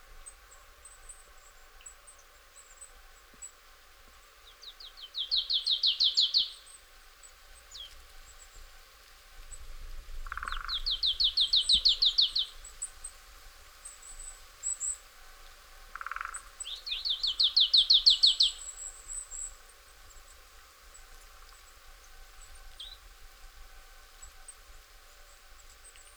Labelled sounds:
Marsh Tit (Poecile palustris)
- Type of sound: song